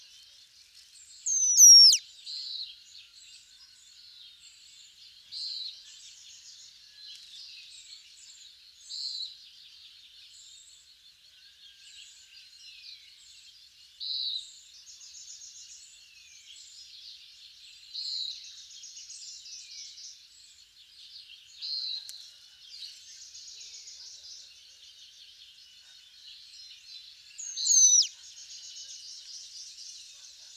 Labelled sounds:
Greenish Elaenia (Myiopagis viridicata)
- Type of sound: song
- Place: San Pablo Etla, Oaxaca, Mexico
- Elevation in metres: 1700
- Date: 2021-05-21 07:00